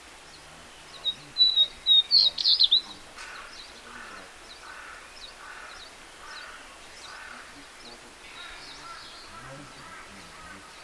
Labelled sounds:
White-bellied Redstart (Luscinia phaenicuroides)
- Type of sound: song
- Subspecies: ichangensis
- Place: Beishan National Forest Park, Haidong, Qinghai, China
- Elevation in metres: 3200
- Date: 2014-07-01 07:30